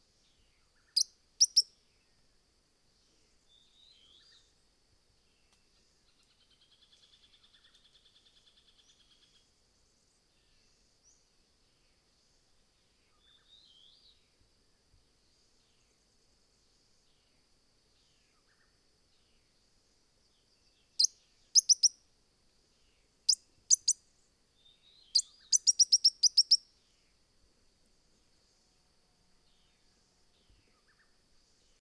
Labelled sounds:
Yellow-lored Tody-Flycatcher (Todirostrum poliocephalum)
- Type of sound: song